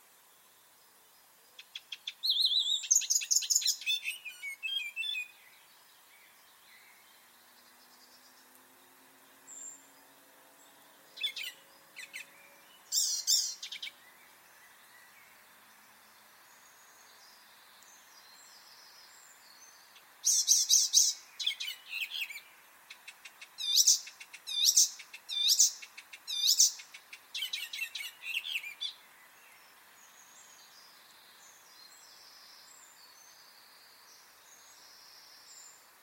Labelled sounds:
Icterine Warbler (Hippolais icterina)
- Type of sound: song